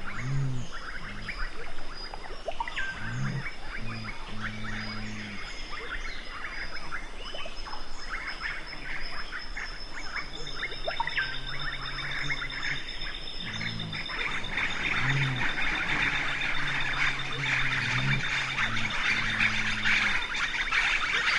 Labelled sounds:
Razor-billed Curassow (Mitu tuberosum)
- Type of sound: song